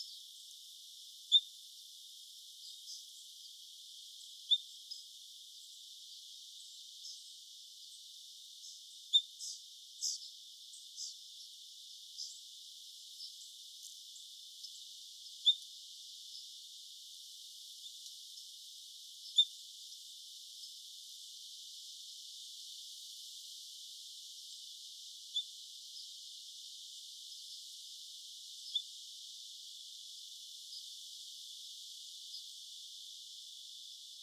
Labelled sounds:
Abert's Towhee (Melozone aberti)
- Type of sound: call